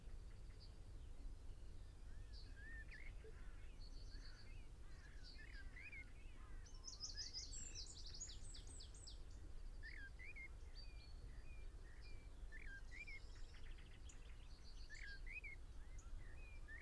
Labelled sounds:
Common Blackbird (Turdus merula)
- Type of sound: call, song, subsong
- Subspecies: merula
- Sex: male
- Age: adult
- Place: Ryedale District, (near Helperthorpe), North Yorkshire, England, United Kingdom
- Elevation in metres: 90
- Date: 2020-03-16 07:10
- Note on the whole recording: Blackbird song ... call ... parabolic with dpa 4060s to MixPre3 ... not filtered ... background noise